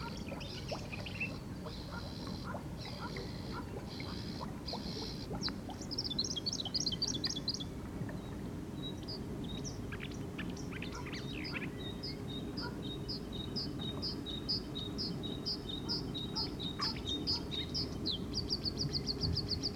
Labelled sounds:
Bluethroat (Luscinia svecica)
- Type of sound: song